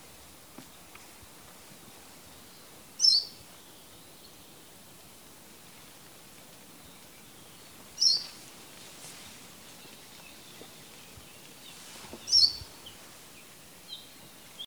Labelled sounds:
Anianiau (Magumma parva)